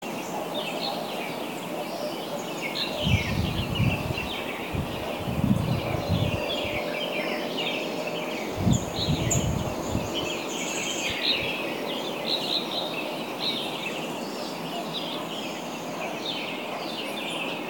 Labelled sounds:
Red-whiskered Bulbul (Pycnonotus jocosus)
- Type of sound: flight call
- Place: Curepipe, Plaines Wilhems, Mauritius
- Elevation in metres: 600
- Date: 2014-08-22 09:00